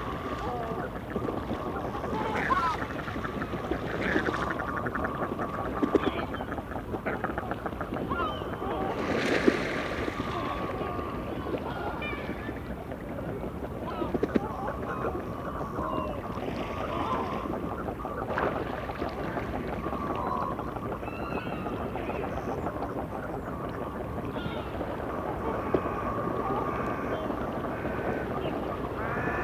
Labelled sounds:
Common Merganser (Mergus merganser)
- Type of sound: call